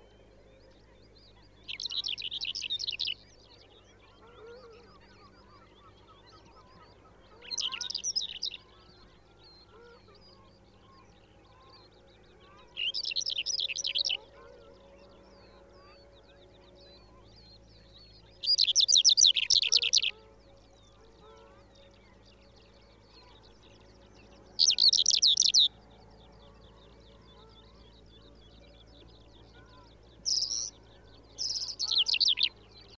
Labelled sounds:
Asian Short-toed Lark (Alaudala cheleensis)
- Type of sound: song